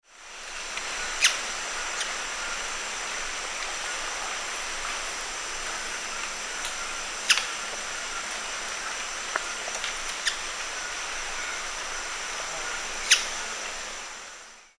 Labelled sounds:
Bonaparte's Parakeet (Pyrrhura lucianii)
- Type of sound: chamado
- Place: Campinas de Humaitá, Brazil
- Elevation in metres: 80
- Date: 2018-07-13 10:25